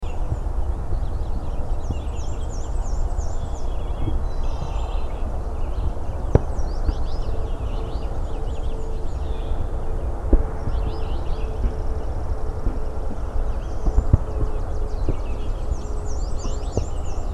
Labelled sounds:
Black-and-white Warbler (Mniotilta varia)
- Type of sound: song
- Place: Wood Buffalo (near Fort McMurray), Division No. 16, Alberta, Canada
- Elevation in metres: 260
- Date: 2013-06-20 05:00